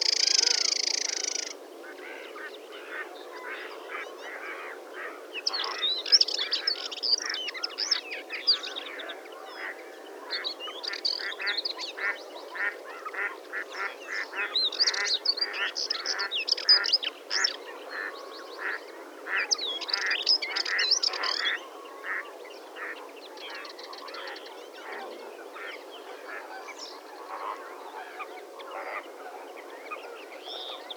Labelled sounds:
Spectacled Warbler (Curruca conspicillata)